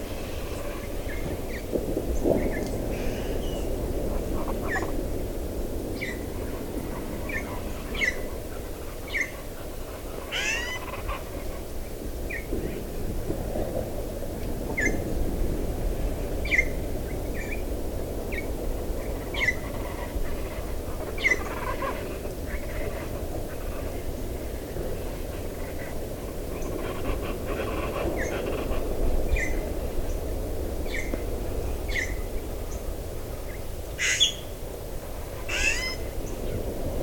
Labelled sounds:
Mexican Cacique (Cassiculus melanicterus)